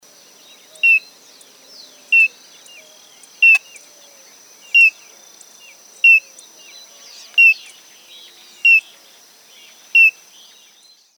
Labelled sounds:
Collared Crescentchest (Melanopareia torquata)
- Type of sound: song
- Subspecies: rufescens
- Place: Itirapina, SP, Brazil
- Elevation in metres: 750
- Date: 2002-12-20 06:16
- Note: Cerrado with scattered bushes